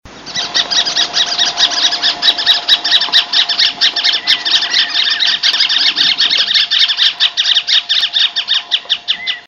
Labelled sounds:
Rufous-fronted Thornbird (Phacellodomus rufifrons)
- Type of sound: song
- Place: Cornejo, Salta, Argentina
- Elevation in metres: 450
- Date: 2007-02-09 10:50